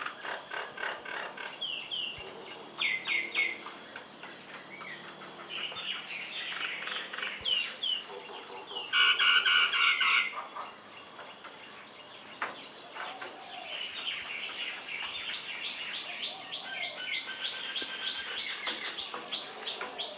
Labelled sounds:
Common Myna (Acridotheres tristis)
- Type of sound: song